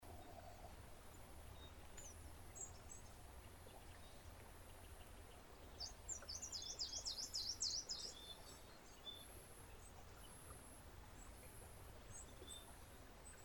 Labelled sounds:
Claudia's Leaf Warbler (Phylloscopus claudiae)
- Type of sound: call
- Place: Miaoqian Shan, Taiyuan Shi, Shanxi Sheng, China
- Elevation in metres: 1500
- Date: 2021-07-24 10:00